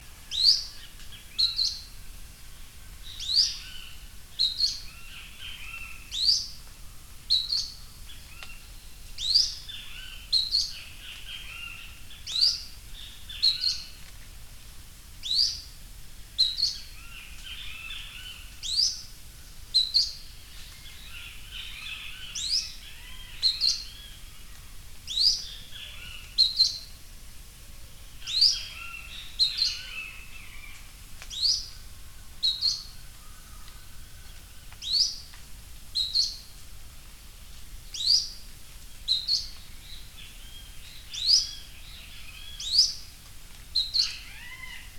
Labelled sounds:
Grey-bellied Spinetail (Synallaxis cinerascens)
- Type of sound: song
- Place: Intervales National Park, Sao Paulo, Brazil
- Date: 2004-08-07 08:00
- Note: ID certainty 100%. (Archiv. tape 332 side B track 20 seq. A)